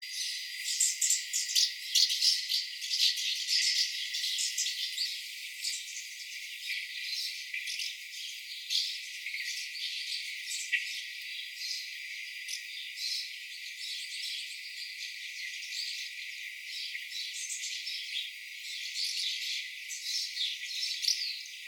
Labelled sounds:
Common House Martin (Delichon urbicum)
- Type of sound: call, flight call, song
- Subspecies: meridionale
- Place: Chinaz, Chinaz District, Tashkent Province, Uzbekistan
- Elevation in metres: 260
- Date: 2014-05-12 11:00